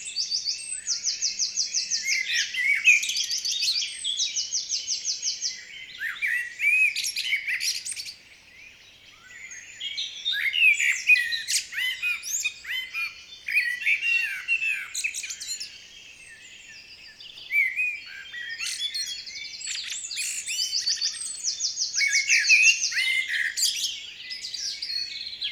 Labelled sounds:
Common Blackbird (Turdus merula)
- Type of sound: song